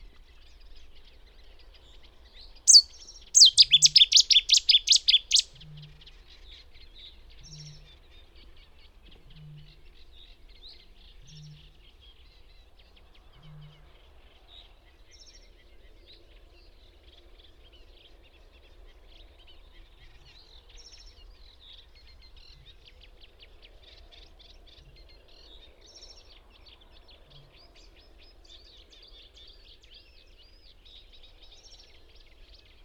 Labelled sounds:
Cetti's Warbler (Cettia cetti)
- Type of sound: song
- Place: Mendip District (near Westhay), Somerset, England, United Kingdom
- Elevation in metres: 0
- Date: 2017-05-14 06:51